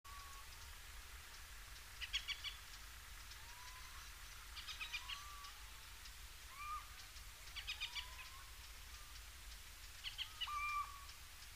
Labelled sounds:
Little Owl (Athene noctua)
- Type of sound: call, song
- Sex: female, male
- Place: dehesa puñana, puebla del río, sevilla, andalucía, Spain
- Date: 2016-02-08
- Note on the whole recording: Parte 4 de 10. Songscape de mochuelo. Este paraje es de carácter privado por lo cual no es muy frecuentado por la gente, una de las razones de que sea uno de los lugares de Sevilla y Huelva más ricos en rapaces nocturnas. También se pueden observar gran cantidad de rastros y evidencias de micromamíferos, otro motivo de tal abundancia de estrigiformes. La finca consta de dos partes, una que se explota agrariamente y otra que tan sólo tiene cierta cantidad de ganado extensivo. Hay grandes y añosos pies de acebuche que proporcionan cobijo a los abundantes mochuelos que se escuchan en este audio (éstos árboles y los olivos domésticos de gran edad cultivados en régimen no intensivo son de su marcada preferencia). Los troncos están rodeados de macizos de matorral, sobre todo lentiscos, que las vacas mantienen controlados mediante su pastar haciendo que se formen islas de arbustos y claros entre ellas. También hay una zona rica en plantas aromáticas como tomillo aceitunero y romero. El songscape está tomado desde antes del anochecer hasta poco después del crepúsculo, momento en que se produce el relevo de los sonidos del día a los de la noche. Al principio las vocalizaciones de los mochuelos no son tan abundantes, pero justo después de anochecer alcanzan su punto álgido para disminuír en la última parte del audio de nuevo, cuando las aves tras haber marcado su territorio y establecido o reforzado sus vínculos de pareja salen a buscar comida. El paisaje sonoro lo comparten con los clásicos sonidos del anochecer en este ecosistema y época, o sea, las llamadas que producen las currucas capirotadas, mirlos y petirrojos antes de acomodarse para el sueño. En la última parte del songscape se escucha el grillo topo cantando destempladamente por las bajas temperaturas que reinan aún en la noche que si bien son demasiado altas para la época no lo son aún lo suficiente como para la óptima vida de estos insectos